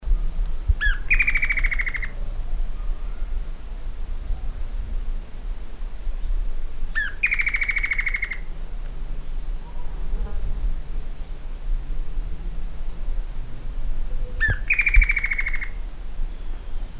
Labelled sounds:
Blackish Antbird (Cercomacroides nigrescens)
- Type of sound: call
- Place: Pakaas Palafitas Lodge, RO, Brazil
- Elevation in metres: 135
- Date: 2006-08-05 15:15